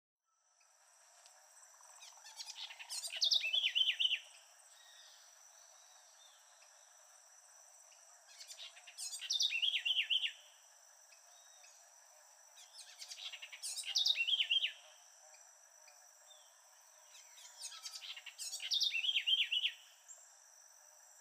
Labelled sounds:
House Wren (Troglodytes aedon)
- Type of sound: song
- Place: Golf playground - Kourou - French Guiana, French Guiana
- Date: 2010-06-28